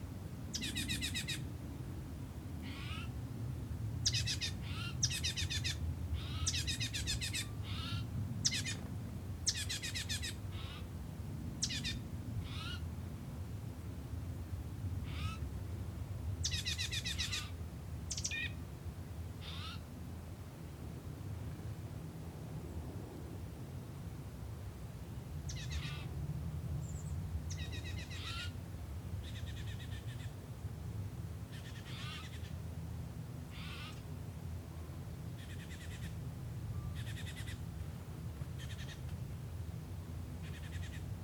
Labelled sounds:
Oak Titmouse (Baeolophus inornatus)
- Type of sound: song